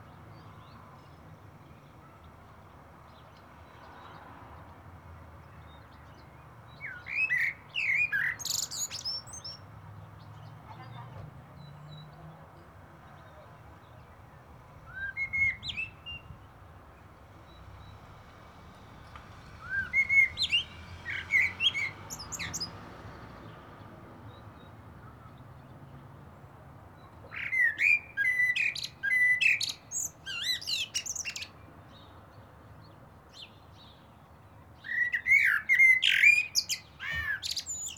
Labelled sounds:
Common Blackbird (Turdus merula)
- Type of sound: song